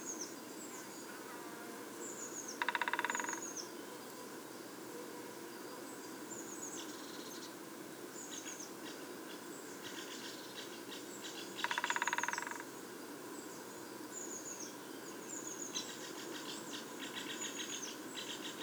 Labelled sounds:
Great Spotted Woodpecker (Dendrocopos major)